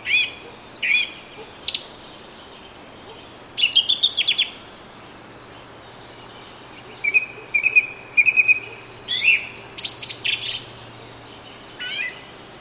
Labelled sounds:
Song Thrush (Turdus philomelos)
- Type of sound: song